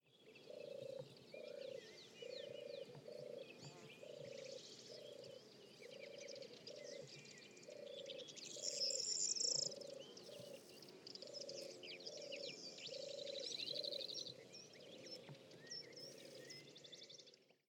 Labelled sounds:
European Turtle Dove (Streptopelia turtur)
- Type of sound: song
- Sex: male
- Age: adult
- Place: Collet blanc, Ulldemolins, Priorat, Catalunya, Spain
- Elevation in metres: 750
- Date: 2020-06-06 11:30